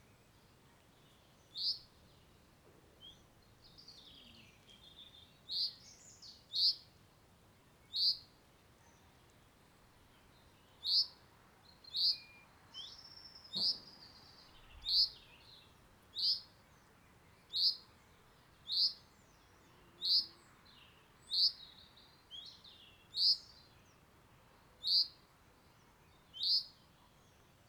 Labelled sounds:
Common Chaffinch (Fringilla coelebs)
- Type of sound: call